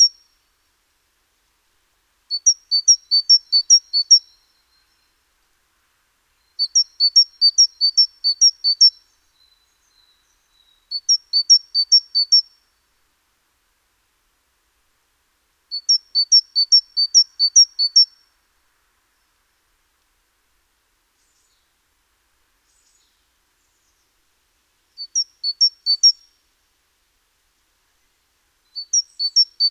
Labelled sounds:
Great Tit (Parus major)
- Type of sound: song